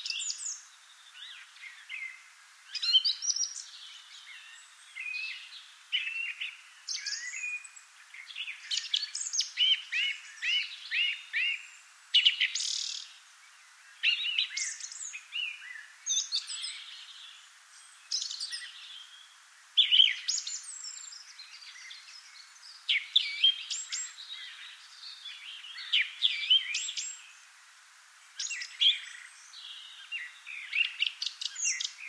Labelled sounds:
Song Thrush (Turdus philomelos)
- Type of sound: song